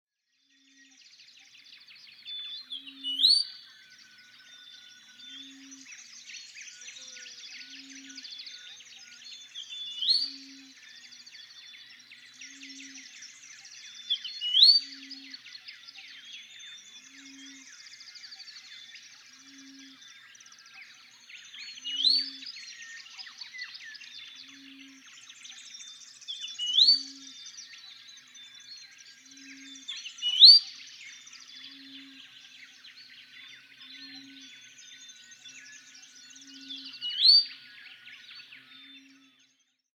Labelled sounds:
Southern Scrub Robin (Drymodes brunneopygia)
- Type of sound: song
- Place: Nombinnie Nature Reserve, New South Wales, Australia
- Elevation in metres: 160
- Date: 2021-10-05 07:30